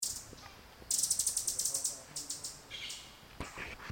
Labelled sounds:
Violet Sabrewing (Campylopterus hemileucurus)
- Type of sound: flight call
- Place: Parque Nacional La Muralla, Olancho, Honduras
- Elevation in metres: 900
- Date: 2015-12-21 07:00